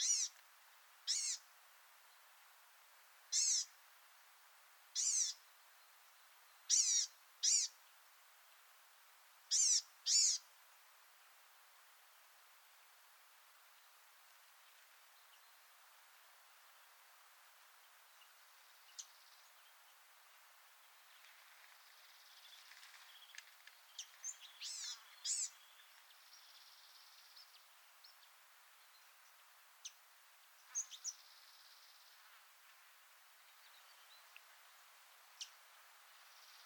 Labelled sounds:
Blue-grey Gnatcatcher (Polioptila caerulea)
- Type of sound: song